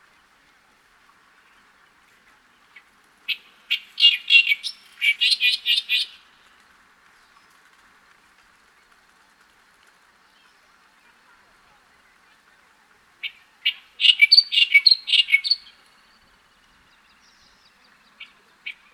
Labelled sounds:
Clamorous Reed Warbler (Acrocephalus stentoreus)